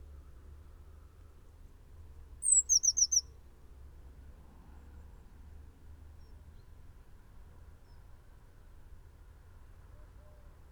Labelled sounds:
Eurasian Blue Tit (Cyanistes caeruleus)